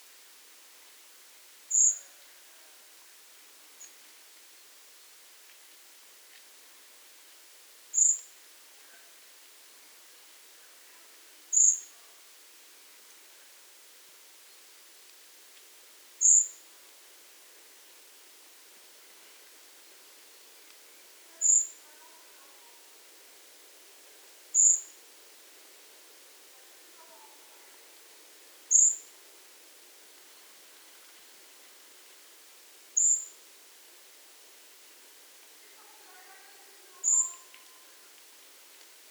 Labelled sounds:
Eurasian Treecreeper (Certhia familiaris)